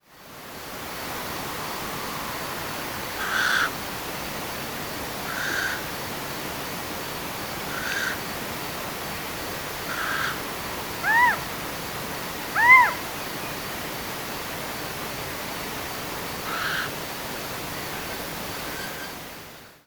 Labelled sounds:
Western Barn Owl (Tyto alba)
- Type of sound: call
- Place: Marjal dels Moros (Sagunt), Valencia, Comunidad Valenciana, Spain
- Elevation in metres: 0
- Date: 2020-06-11 05:55
- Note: Entorno de campos abandonados con árboles y arbustos aislados, en el perímetro del marjal